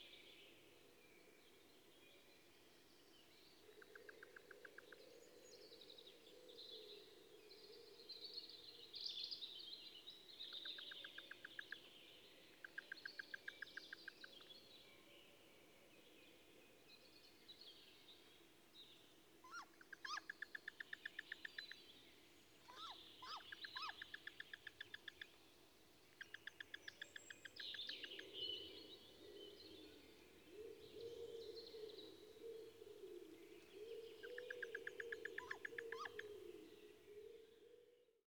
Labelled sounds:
Great Grey Owl (Strix nebulosa)